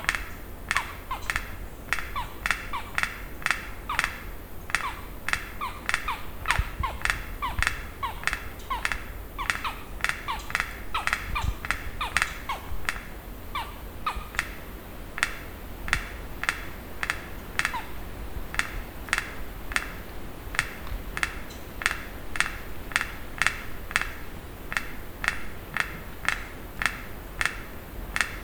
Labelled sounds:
Horned Guan (Oreophasis derbianus)
- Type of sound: alarm call